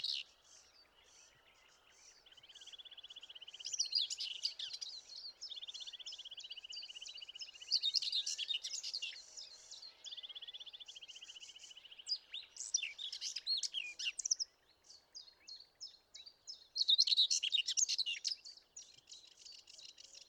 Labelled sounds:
Common Whitethroat (Curruca communis)
- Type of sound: song